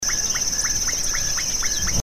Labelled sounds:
White-tailed Goldenthroat (Polytmus guainumbi)
- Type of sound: call
- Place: Estancia Virocay, Virasoro, Corrientes, Argentina
- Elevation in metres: 75
- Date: 2011-11-23
- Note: After landing off, on an dwarf ceibo tree into the estero